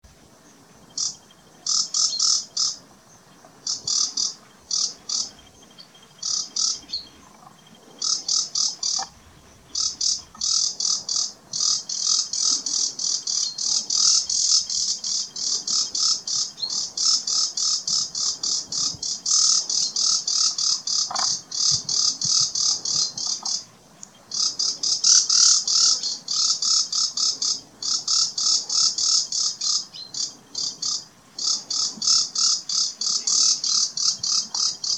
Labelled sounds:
Masked Shrike (Lanius nubicus)
- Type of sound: alarm call
- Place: Umurbey Deltası, Lapseki, Çanakkale, Turkey
- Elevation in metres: 10
- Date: 2018-07-17 19:16